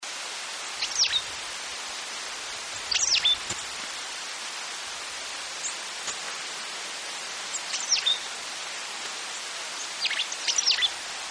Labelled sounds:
Boreal Chickadee (Poecile hudsonicus)
- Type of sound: call
- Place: Birch Creek, Alaska, United States
- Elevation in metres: 418
- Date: 2013-08-05 20:35